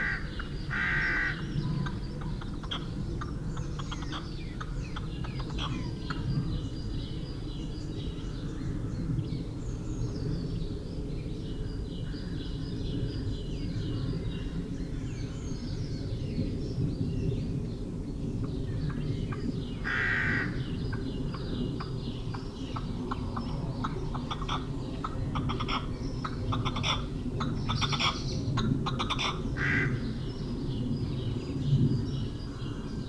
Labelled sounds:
Red-legged Partridge (Alectoris rufa)
- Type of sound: call